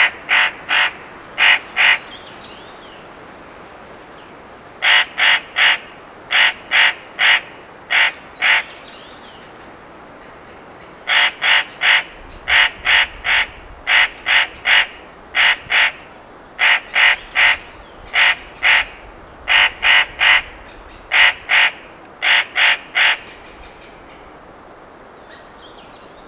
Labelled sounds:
Spotted Nutcracker (Nucifraga caryocatactes)